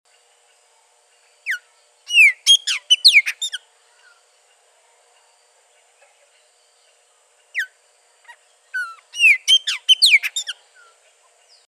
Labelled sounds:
Chopi Blackbird (Gnorimopsar chopi)
- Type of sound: song
- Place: Passo do Lontra, Pantanal de Miranda, MS, Brazil
- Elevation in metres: 90
- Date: 2014-08-20 08:00